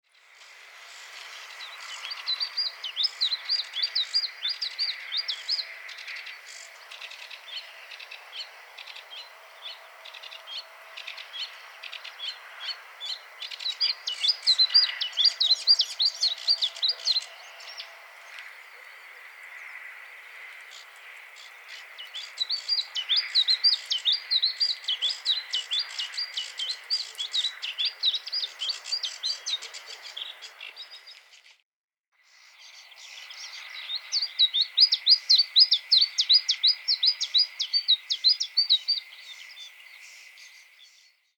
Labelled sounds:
Common Chiffchaff (Phylloscopus collybita)
- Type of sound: song
- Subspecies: tristis
- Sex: male
- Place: Gmina Bieżuń (near Karniszyn), żuromiński, mazowieckie, Poland
- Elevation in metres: 110
- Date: 2015-05-05 08:00
- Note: Same bird XC240008 ; XC240133